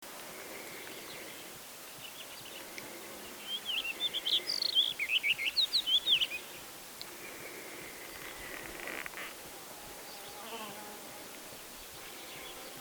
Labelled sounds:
Common Rock Thrush (Monticola saxatilis)
- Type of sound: song
- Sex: male
- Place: Zhanakorgan District, Kyzylorda Province, Kazakhstan
- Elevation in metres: 360
- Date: 2014-05-03 09:00